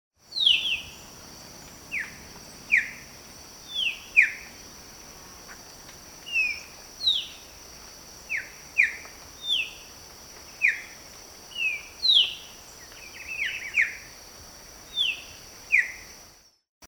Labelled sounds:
Chopi Blackbird (Gnorimopsar chopi)
- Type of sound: call, song
- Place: Projeto Onça, Taperoá, Bahia., Brazil
- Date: 2006-06-09 10:00